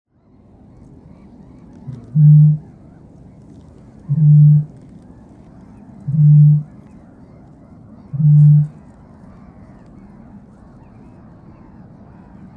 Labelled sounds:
Eurasian Bittern (Botaurus stellaris)
- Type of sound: song
- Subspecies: stellaris
- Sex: male
- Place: Białystok, Białystok, podlaskie, Poland
- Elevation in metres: 130
- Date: 2016-04-27 13:00
- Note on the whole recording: Lags between calls - catted